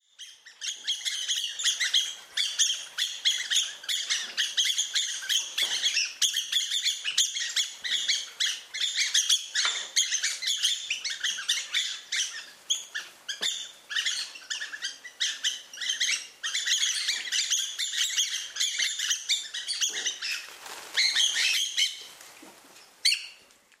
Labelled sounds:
Piapiac (Ptilostomus afer)
- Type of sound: call
- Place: Kombo Central, West Coast Region, Gambia
- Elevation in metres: 10
- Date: 2017-02-13 12:29